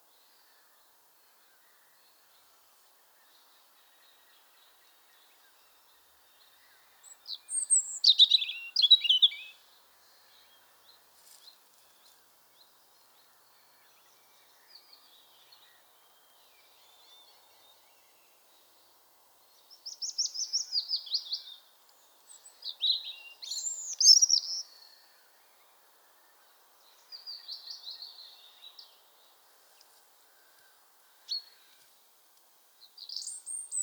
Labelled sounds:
European Robin (Erithacus rubecula)
- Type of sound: song